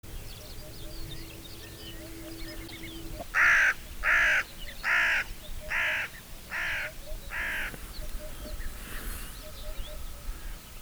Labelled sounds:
Hooded Crow (Corvus cornix)
- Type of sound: call
- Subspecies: sharpii
- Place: Yrgyz District, Aktobe, Kazakhstan
- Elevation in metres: 120
- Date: 2014-05-17 05:00